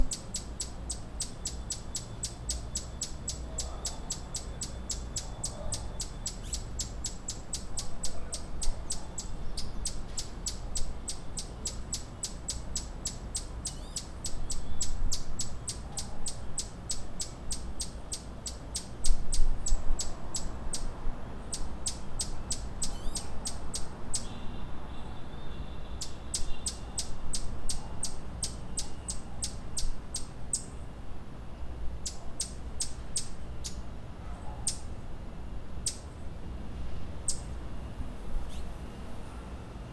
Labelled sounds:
Swallow-tailed Hummingbird (Eupetomena macroura)
- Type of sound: song
- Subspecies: macroura
- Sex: male
- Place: Jardim Icaraí, Niterói, Rio de Janeiro, Brazil
- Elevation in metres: 0
- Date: 2021-04-16 07:45